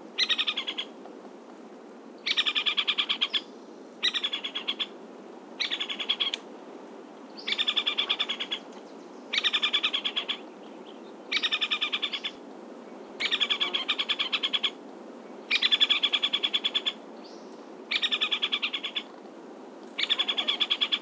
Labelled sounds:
Hairy Woodpecker (Leuconotopicus villosus)
- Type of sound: call